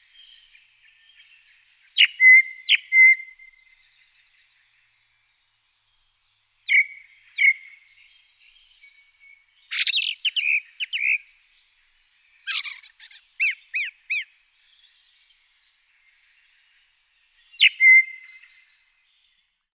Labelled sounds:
Ring Ouzel (Turdus torquatus)
- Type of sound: song